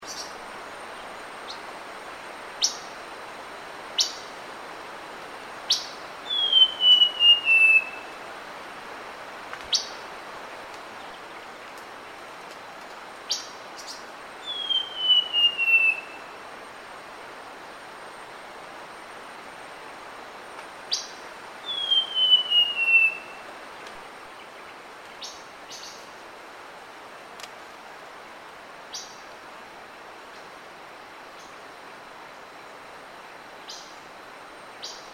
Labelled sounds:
Moustached Babbler (Malacopteron magnirostre)
- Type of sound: call
- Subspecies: magnirostre
- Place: Perak; Bukit Kinta, Sungai Pacat, Malaysia
- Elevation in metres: 150
- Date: 2009-11-24 06:40
- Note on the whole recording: Harsh calls and song in response to XC96570 - just after dawn, singing from low levels in 'mature' patch of otherwise highly degraded forest with excellent understory and leaf litter etc